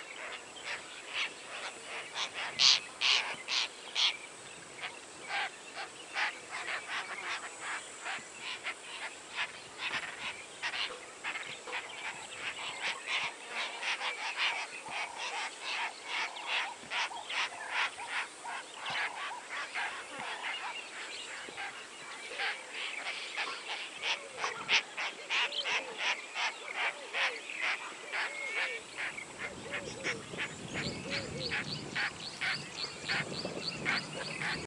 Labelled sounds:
Lilac-breasted Roller (Coracias caudatus)
- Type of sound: call